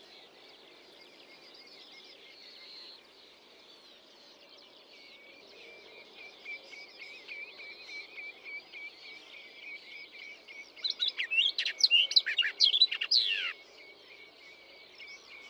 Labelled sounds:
Barred Warbler (Curruca nisoria)
- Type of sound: song